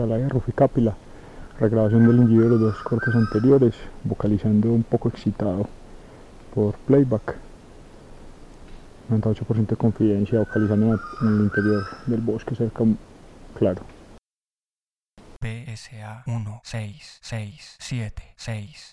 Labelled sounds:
Chestnut-crowned Antpitta (Grallaria ruficapilla)
- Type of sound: song